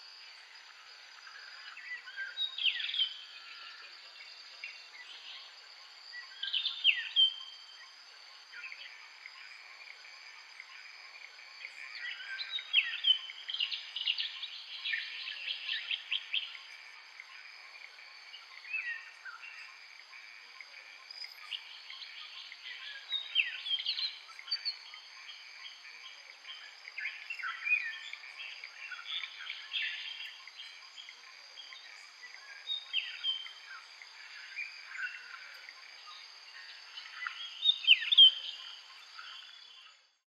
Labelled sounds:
Waller's Starling (Onychognathus walleri)